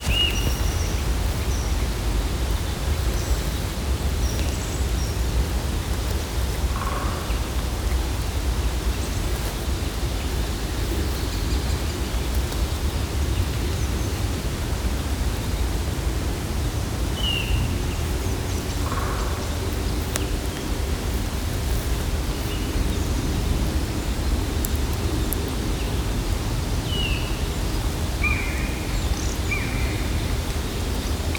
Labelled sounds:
Eurasian Nuthatch (Sitta europaea)
- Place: Strem (near Güssing), Güssing District, Burgenland, Austria
- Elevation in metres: 240
- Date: 2023-01-15 11:00